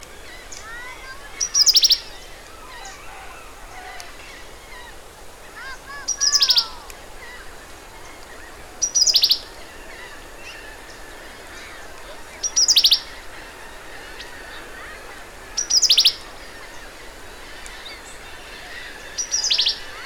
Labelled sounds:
Cabanis's Wren (Cantorchilus modestus)
- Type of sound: song, short song
- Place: Boca del Cielo, Chiapas 0 -, Mexico
- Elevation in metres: 20
- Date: 2001-03-17 11:30